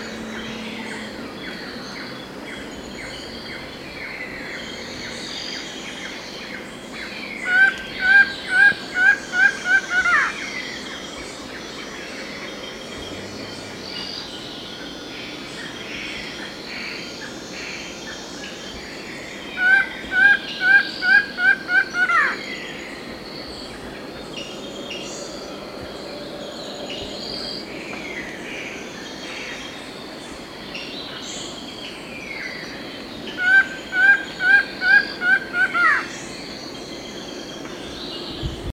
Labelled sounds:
Plain-winged Antshrike (Thamnophilus schistaceus)
- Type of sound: song